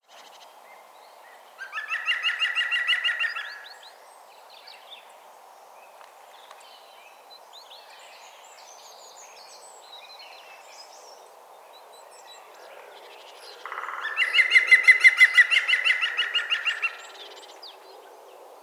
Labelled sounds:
European Green Woodpecker (Picus viridis)
- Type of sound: song
- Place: Main-Kinzig-Kreis (near Maintal), Darmstadt, Hessen, Germany
- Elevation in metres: 150
- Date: 2022-03-12 08:00